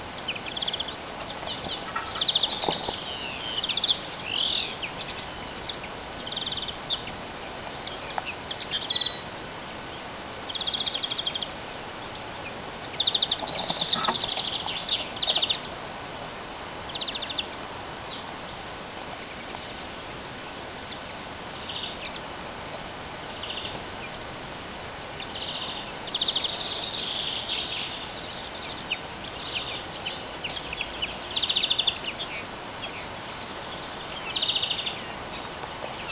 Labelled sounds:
Common Linnet (Linaria cannabina)
- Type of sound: song